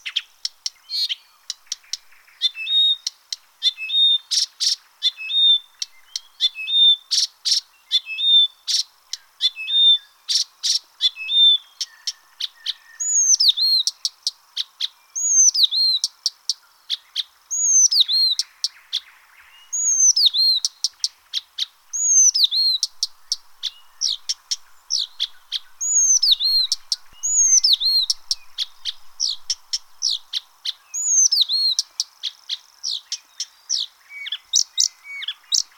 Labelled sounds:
Blyth's Reed Warbler (Acrocephalus dumetorum)